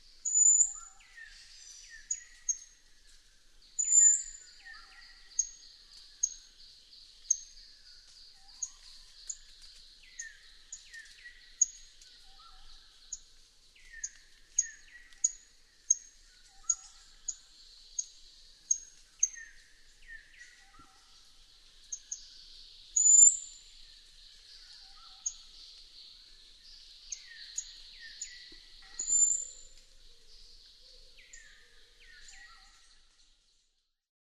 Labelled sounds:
Green Twinspot (Mandingoa nitidula)